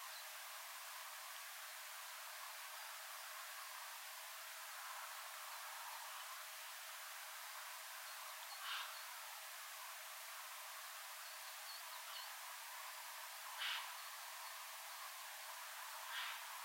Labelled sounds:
Eurasian Jay (Garrulus glandarius)
- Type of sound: call